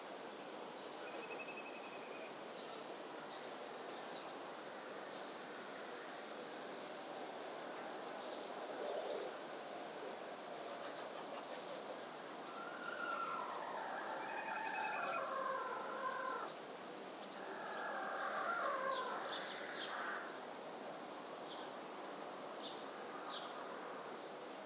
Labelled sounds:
Eurasian Whimbrel (Numenius phaeopus)
- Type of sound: call, flight call
- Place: Knott End-on-Sea, Fylde, Lancashire, England, United Kingdom
- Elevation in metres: 0
- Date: 2019-04-30 06:57